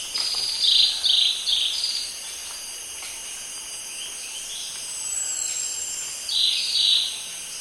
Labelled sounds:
Dark-necked Tailorbird (Orthotomus atrogularis)
- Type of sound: call
- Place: Taman Negara, Sungai Relau, Merapoh, Pahang, Malaysia
- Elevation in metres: 180
- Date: 2013-09-08 09:30